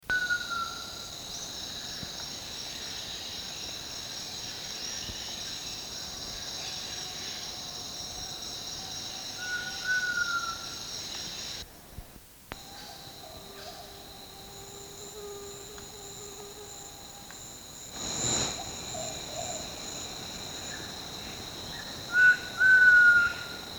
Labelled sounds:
Ochre-striped Antpitta (Grallaria dignissima)
- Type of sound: song
- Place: Colombia
- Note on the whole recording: Previously published on AVoCet as AV9235. Certainty: 100%. ID determined by: seen